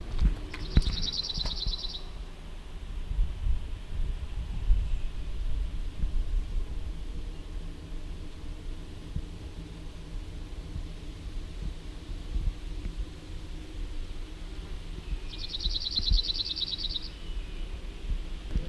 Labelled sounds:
Cirl Bunting (Emberiza cirlus)
- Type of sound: song
- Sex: male
- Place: Frontenay, Jura, Bourgogne-Franche-Comté, France
- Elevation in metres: 360
- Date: 2019-07-28 16:00